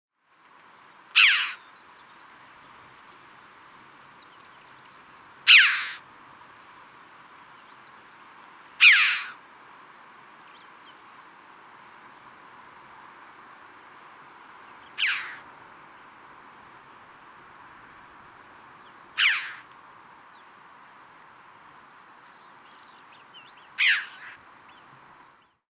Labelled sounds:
Red-billed Chough (Pyrrhocorax pyrrhocorax)
- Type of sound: call
- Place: Le Monêtier-les-Bains, Hautes-Alpes, Provence-Alpes-Côte d'Azur, France
- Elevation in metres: 2100
- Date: 2011-05-19